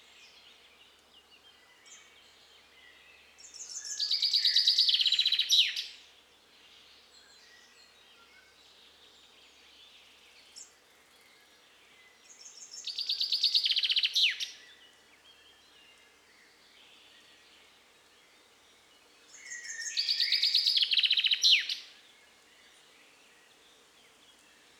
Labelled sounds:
Common Chaffinch (Fringilla coelebs)
- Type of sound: song